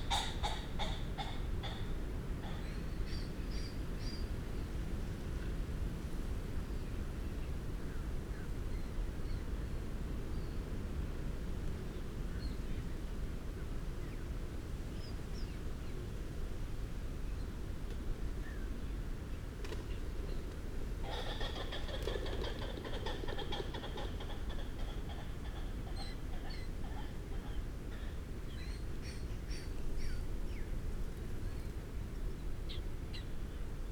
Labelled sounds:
Common Pheasant (Phasianus colchicus)
- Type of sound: call